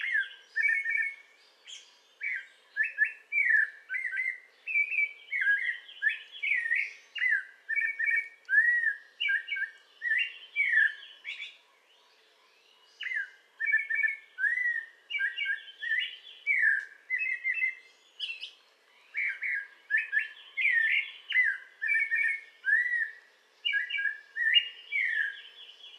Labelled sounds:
White-throated Thrush (Turdus assimilis)
- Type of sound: song